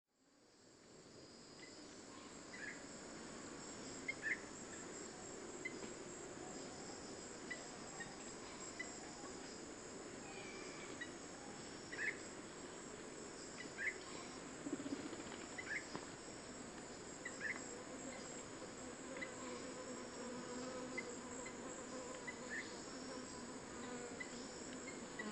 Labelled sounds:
Northern Golden Bulbul (Hypsipetes longirostris)
- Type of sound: call
- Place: Lolobata National Park, Binagara Halmahera, Indonesia
- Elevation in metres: 190
- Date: 2015-01-04 15:51